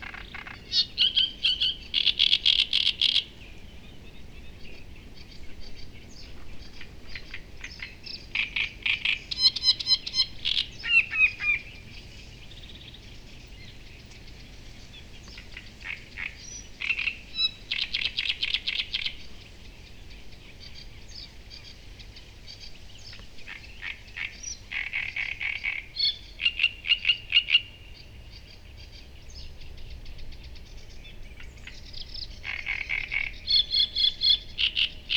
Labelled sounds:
Great Reed Warbler (Acrocephalus arundinaceus)
- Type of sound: song